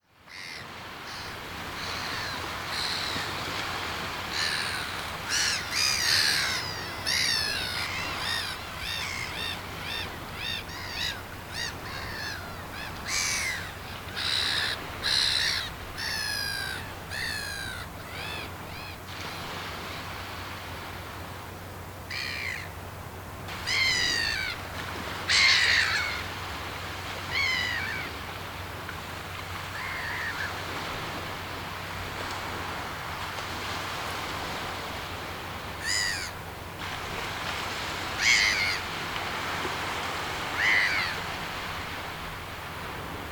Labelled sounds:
Black-headed Gull (Chroicocephalus ridibundus)
- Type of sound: call
- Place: Sentina Natural Regional Reserve, San Benedetto del Tronto, AP, Italy
- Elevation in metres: 0
- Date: 2017-02-24 14:30
- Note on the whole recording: A flock of about 20 birds resting on the shoreline